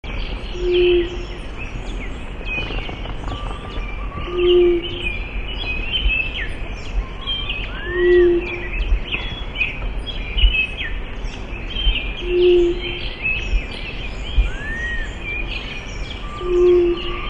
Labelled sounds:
White-throated Quail-Dove (Zentrygon frenata)
- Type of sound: song
- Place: Calilegua NP, Jujuy, Argentina
- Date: 1997-09-30